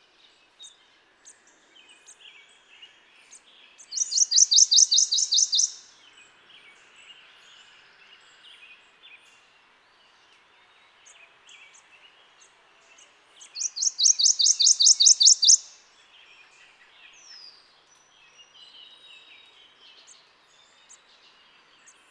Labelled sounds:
Prothonotary Warbler (Protonotaria citrea)